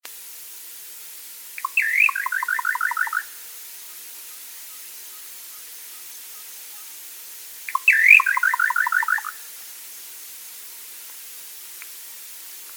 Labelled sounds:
Little Nightjar (Setopagis parvula)
- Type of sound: song
- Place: Estancia Perforacion, Santa Cruz dept., Bolivia
- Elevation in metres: 480
- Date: 2001-09-26 19:00
- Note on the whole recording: Song in response to playback from a bird on ground in moderately open chaco vegetation with short grass amid clumps of shrubs